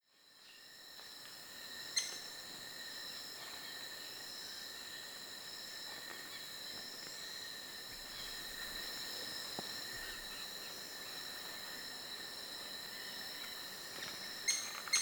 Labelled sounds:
Maroon Woodpecker (Blythipicus rubiginosus)
- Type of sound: call
- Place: Kubah National Park, Frog Pond area, Sarawak, Malaysia
- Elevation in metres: 300
- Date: 2018-06-26 16:30
- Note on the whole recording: A pair of birds not clearly seen; quite close to territories of Checker-throated and Crimson-winged WP. How do they all manage so close together? Same individuals as XC424130